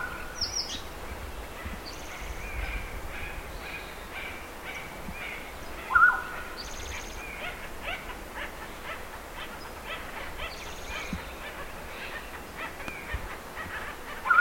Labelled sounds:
Mountain Quail (Oreortyx pictus)
- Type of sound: call